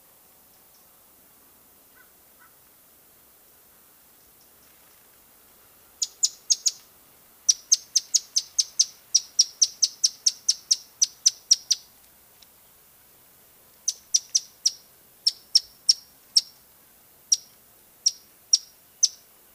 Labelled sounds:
Verdin (Auriparus flaviceps)
- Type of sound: call